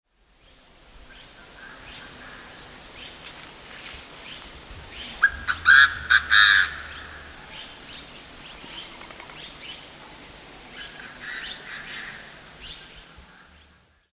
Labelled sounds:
Chinese Francolin (Francolinus pintadeanus)
- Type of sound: song
- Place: Tmat Boey, Preah Vihear Province, Cambodia
- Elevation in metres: 100